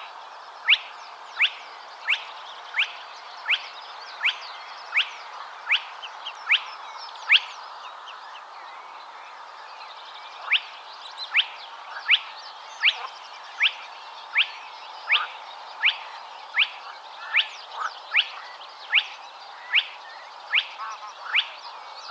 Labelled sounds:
Spotted Crake (Porzana porzana)
- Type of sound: song